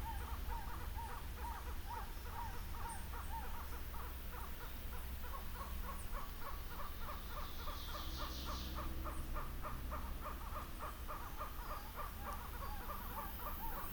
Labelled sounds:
Slaty-tailed Trogon (Trogon massena)
- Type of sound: song